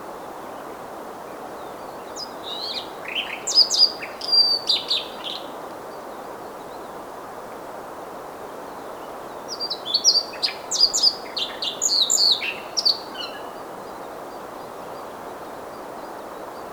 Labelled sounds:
Siberian Rubythroat (Calliope calliope)